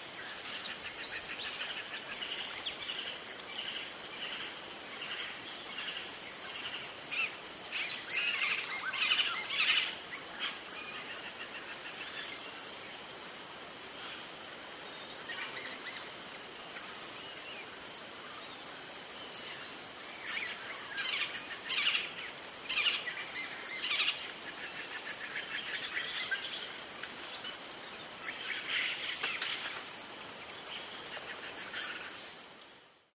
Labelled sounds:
Yellow-rumped Cacique (Cacicus cela)